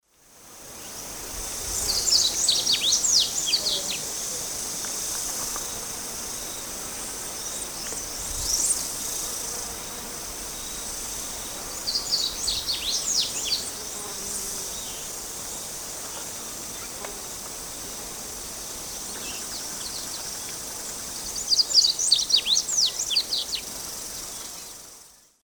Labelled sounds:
Yellow-bellied Seedeater (Sporophila nigricollis)
- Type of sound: song
- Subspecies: inconspicua
- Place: Zamora-Chinchipe: SE Zumba: turnoff to Chito on La Chonta - El Chorro road, Ecuador
- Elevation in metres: 1150